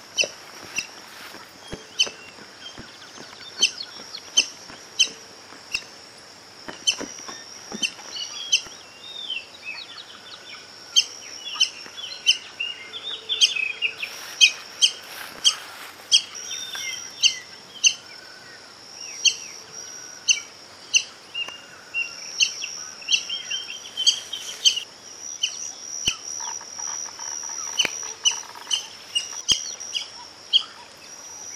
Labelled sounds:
Black-bellied Whistling Duck (Dendrocygna autumnalis)
- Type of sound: call
- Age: adult
- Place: Firminópolis, Goiás, Brazil
- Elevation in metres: 600
- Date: 2022-03-18 7:18